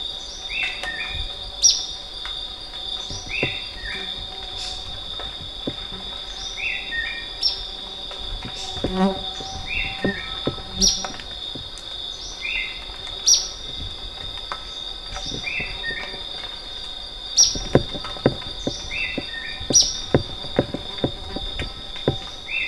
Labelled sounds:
Ornate Flycatcher (Myiotriccus ornatus)
- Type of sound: song